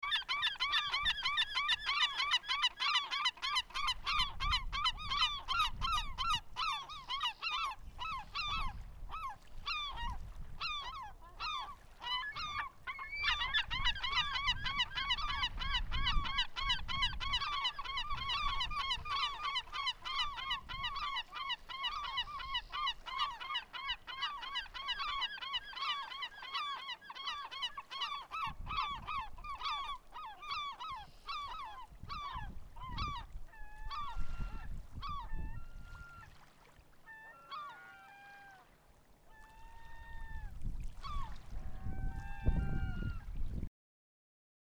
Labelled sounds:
American Herring Gull (Larus smithsonianus)
- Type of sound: call
- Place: Portsmouth (near North Kingstown), Washington County, Rhode Island, United States
- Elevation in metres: 20
- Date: 2019-03-19 10:00
- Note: Recorded on a Tascam DR-05 with a Polsen SCL-1075, amplified on Garage Band. Wind present through out recording. Three individuals clearly calling and interacting with each other. Recorded from short distance away on shore